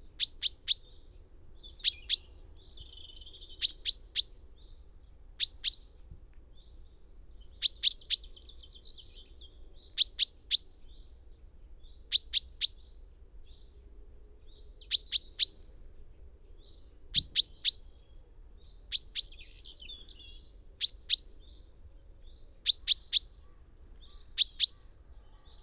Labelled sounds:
Common Chaffinch (Fringilla coelebs)
- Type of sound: call